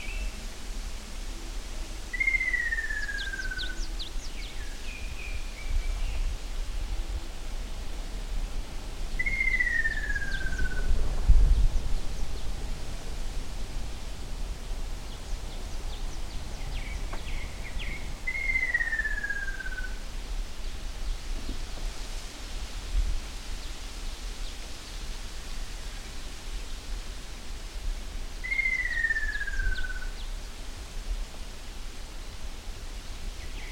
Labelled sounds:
Ruddy Kingfisher (Halcyon coromanda)
- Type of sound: song
- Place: Damyang, Jeollanam-do, South Korea
- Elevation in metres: 140
- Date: 2020-05-18 10:16